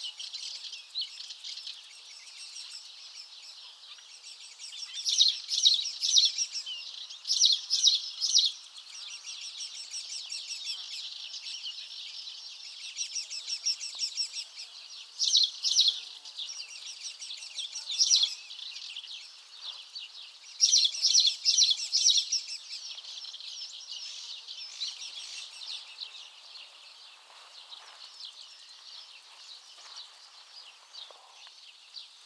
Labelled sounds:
Spanish Sparrow (Passer hispaniolensis)